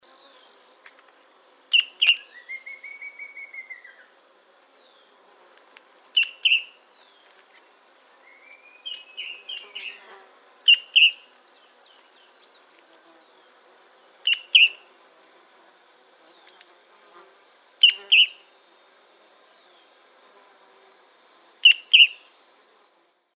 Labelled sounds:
Ferruginous Antbird (Drymophila ferruginea)
- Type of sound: song
- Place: RPPN Serra Bonita, Camacan, BA, Brazil
- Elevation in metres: 850
- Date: 2004-03-16 07:45
- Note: Secondary growth on summit